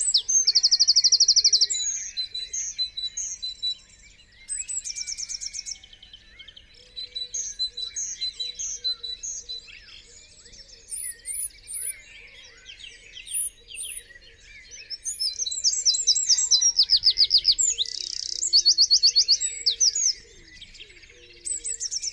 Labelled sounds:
Eurasian Wren (Troglodytes troglodytes)
- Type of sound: song